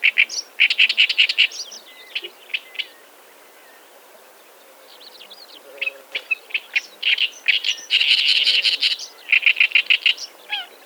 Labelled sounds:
Oriental Reed Warbler (Acrocephalus orientalis)
- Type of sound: song